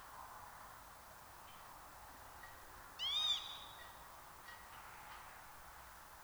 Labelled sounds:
Northern Lapwing (Vanellus vanellus)
- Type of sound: nocturnal flight call
- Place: Arrondissement de la Rochelle (near Saint-Xandre), Charente-Maritime, Nouvelle-Aquitaine, France
- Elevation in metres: 10
- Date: 2023-01-30 22:00